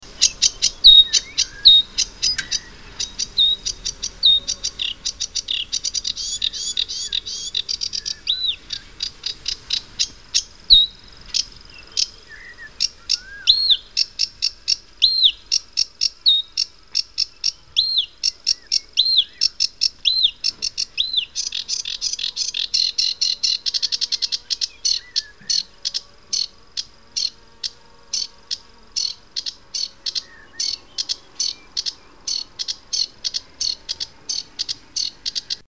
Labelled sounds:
Sedge Warbler (Acrocephalus schoenobaenus)
- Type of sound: Song
- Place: Båtfors, Uppland, Sweden
- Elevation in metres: 0
- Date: 1991-07-06 05:00